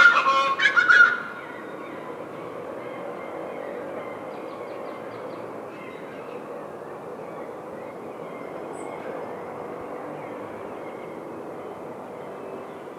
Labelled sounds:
Plain Chachalaca (Ortalis vetula)
- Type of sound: song